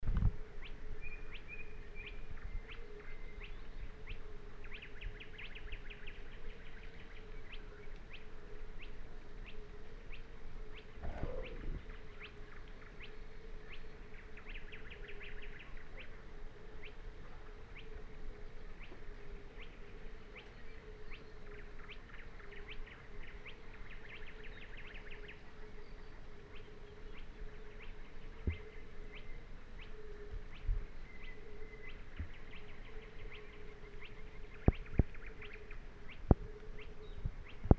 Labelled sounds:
Spotted Crake (Porzana porzana)
- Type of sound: song
- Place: Gmina Świątki (near Świątki), olsztyński, warmińsko-mazurskie, Poland
- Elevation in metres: 140
- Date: 2019-05-25 01:00